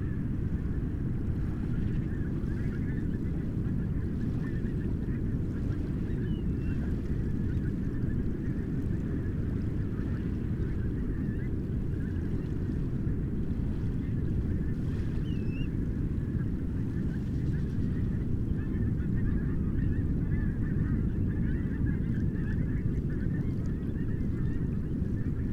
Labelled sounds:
Pink-footed Goose (Anser brachyrhynchus)